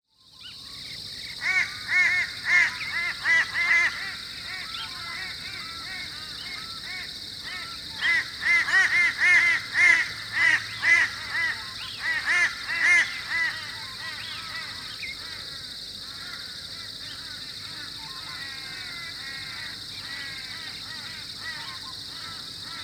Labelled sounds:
Torresian Crow (Corvus orru)
- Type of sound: call
- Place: Georgetown, Etheridge Shire, Queensland, Australia
- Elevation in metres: 260
- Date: 2022-02-01 09:00